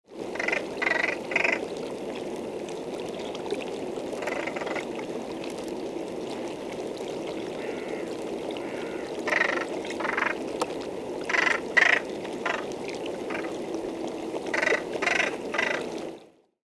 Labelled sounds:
Hooded Crow (Corvus cornix)
- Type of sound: call, flight call, song
- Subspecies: cornix
- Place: Gmina Serock (near Serock), Powiat legionowski, Mazowieckie, Poland
- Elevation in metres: 110
- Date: 2021-02-05 08:00